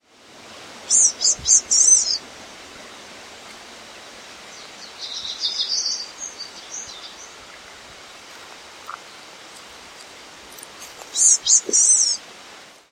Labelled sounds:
Blue-grey Gnatcatcher (Polioptila caerulea)
- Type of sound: call
- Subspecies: amoenissima
- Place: City Creek Canyon, Salt Lake City, Utah, United States
- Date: 2010-07-08 16:27
- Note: Some river noise edited out